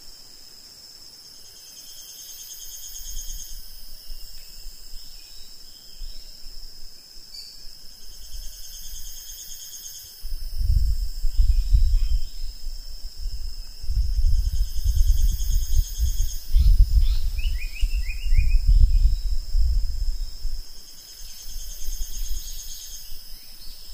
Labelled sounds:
Japanese Paradise Flycatcher (Terpsiphone atrocaudata)